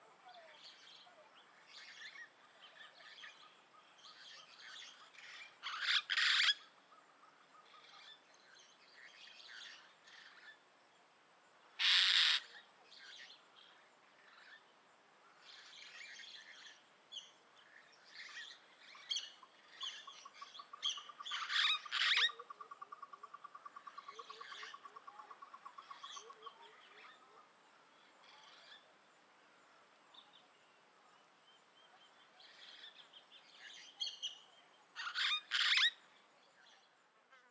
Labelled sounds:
Long-tailed Glossy Starling (Lamprotornis caudatus)